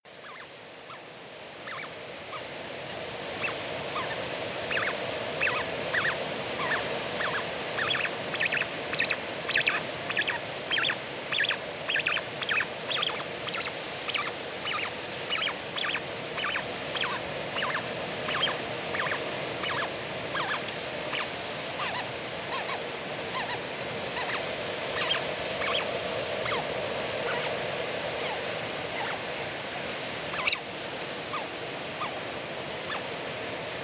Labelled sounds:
Wedge-tailed Shearwater (Ardenna pacifica)
- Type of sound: begging call
- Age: juvenile
- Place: Petite Île, Saint Pierre, France
- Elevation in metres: 20
- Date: 2016-02-05 02:30
- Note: Begging call of a downy chick whilst it was being fed by an adult within the nest